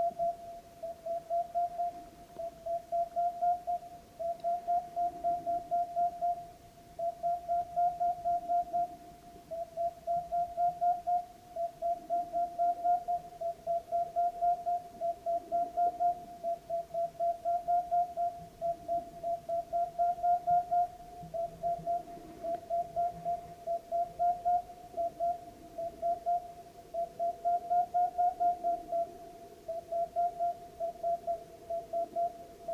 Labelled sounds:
Boreal Owl (Aegolius funereus)